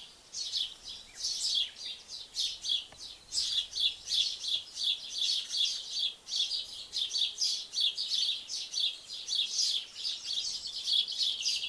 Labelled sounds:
House Sparrow (Passer domesticus)